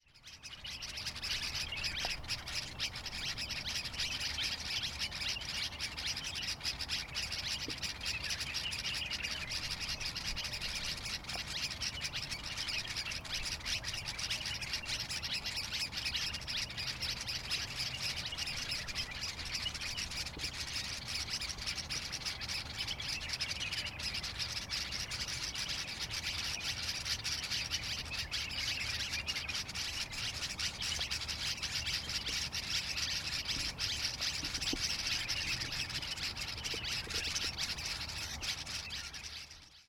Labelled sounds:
White-eared Bulbul (Pycnonotus leucotis)
- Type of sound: alarm call
- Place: Lulu Island, Abu Dhabi, United Arab Emirates
- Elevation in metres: 0
- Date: 2020-12-23 08:00